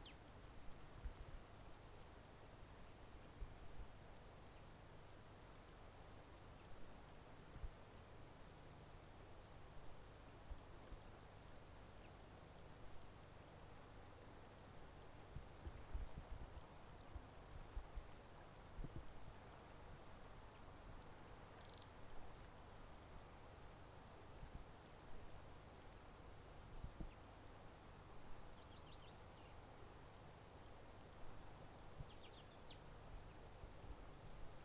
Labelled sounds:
Goldcrest (Regulus regulus)